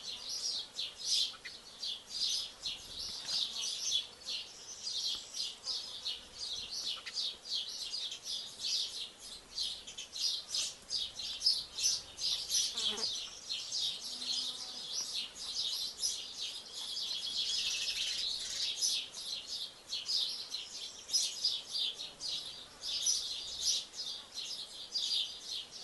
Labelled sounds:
House Sparrow (Passer domesticus)